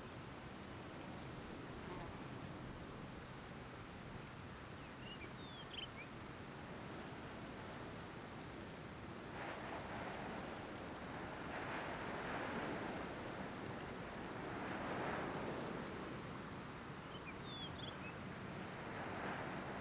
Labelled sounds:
Blue Rock Thrush (Monticola solitarius)